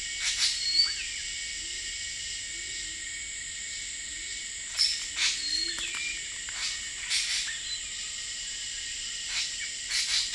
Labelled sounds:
Tooth-billed Bowerbird (Scenopoeetes dentirostris)